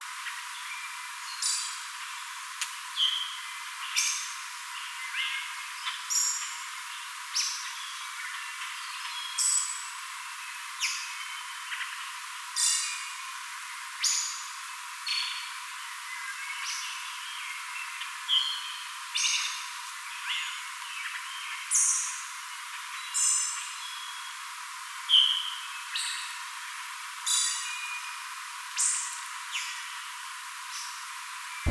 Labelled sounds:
Wood Thrush (Hylocichla mustelina)
- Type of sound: call, song
- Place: Oyster Bay, Nassau, New York, United States
- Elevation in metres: 10
- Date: 2013-06-30 18:30